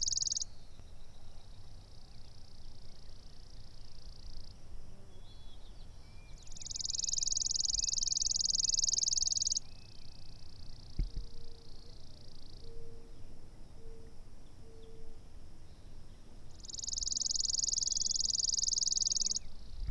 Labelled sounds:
Chipping Sparrow (Spizella passerina)
- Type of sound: song